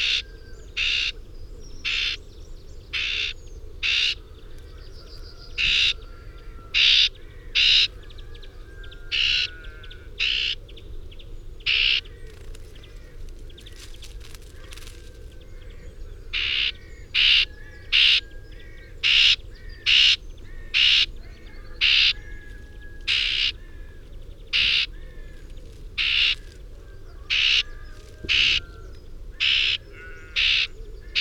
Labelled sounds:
Common Whitethroat (Curruca communis)
- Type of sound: call